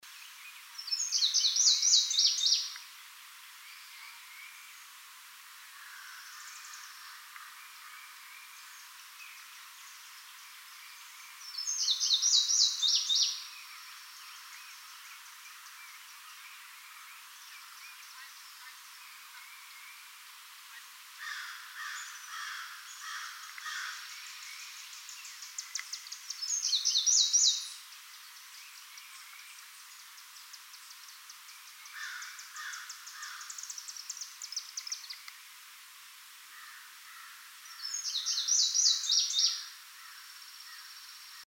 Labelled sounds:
Indigo Bunting (Passerina cyanea)
- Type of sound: song
- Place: Paint Creek Trail--Gunn to Adams, Oakland County, Michigan, United States
- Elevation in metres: 260
- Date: 2016-06-09 09:30